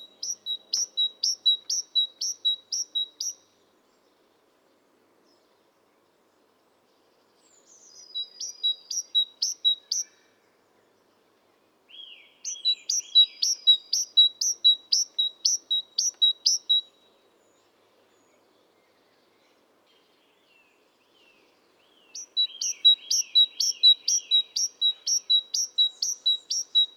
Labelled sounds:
Great Tit (Parus major)
- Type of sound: song